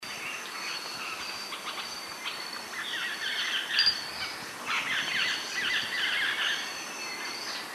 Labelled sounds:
Golden-tailed Parrotlet (Touit surdus)
- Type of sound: call
- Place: Serra do Quengo, Usina Frei Caneca, Jaqueira, Pernambuco, Brazil
- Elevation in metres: 710
- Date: 2003-09-29 5:40
- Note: DCB 456-10Aj, calls when taking flight